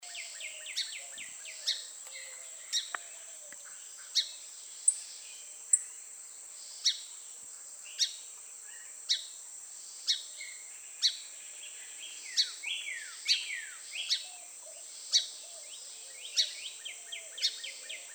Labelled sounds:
Song Sparrow (Melospiza melodia)
- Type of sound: call, excited, regular and high seep
- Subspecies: fallax
- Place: San Bernardino National Wildlife Refuge, Cochise County, Arizona, United States
- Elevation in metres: 1100
- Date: 2012-07-31 08:22